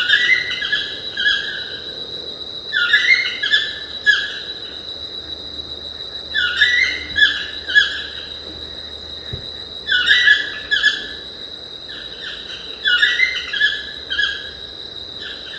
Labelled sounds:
Yellow-throated Toucan (Ramphastos ambiguus)
- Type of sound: song